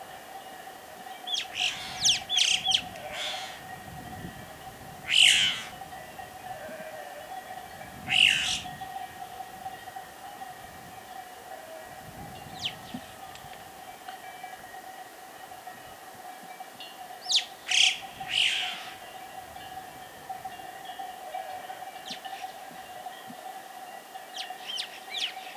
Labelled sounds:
Alpine Chough (Pyrrhocorax graculus)
- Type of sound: call, flight call
- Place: La Jacetania, Huesca, Aragón, Spain
- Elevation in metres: 2000
- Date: 2020-08-26 16:00